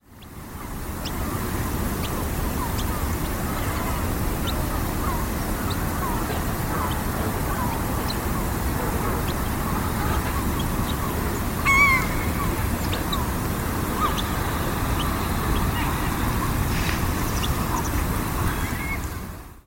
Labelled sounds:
Sanderling (Calidris alba)
- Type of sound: call
- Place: Estuário do Âncora, Caminha, Viana do Castelo, Portugal
- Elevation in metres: 0
- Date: 2021-12-18 15:17